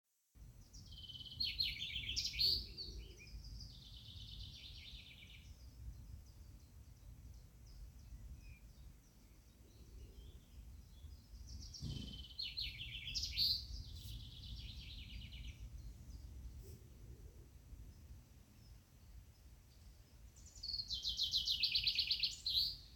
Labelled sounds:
Common Chaffinch (Fringilla coelebs)
- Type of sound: song
- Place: Arrondissement Mechelen (near Puurs-Sint-Amands), Antwerp, Flanders, Belgium
- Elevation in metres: 10
- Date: 2022-06-29 12:15